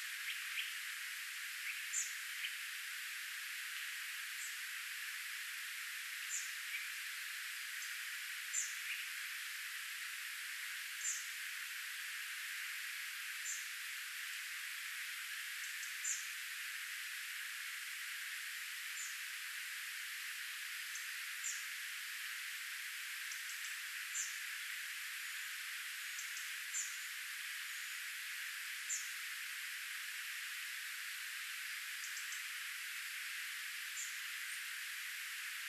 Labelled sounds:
Hawfinch (Coccothraustes coccothraustes)
- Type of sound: call